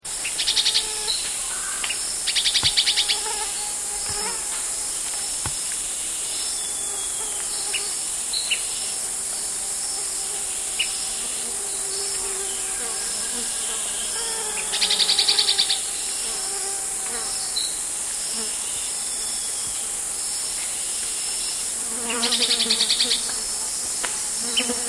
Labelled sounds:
Grey Antwren (Myrmotherula menetriesii)
- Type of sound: call
- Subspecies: menetriesii
- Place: Sajta, Cochabamba, Bolivia
- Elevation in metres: 250
- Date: 1994-11-30 11:00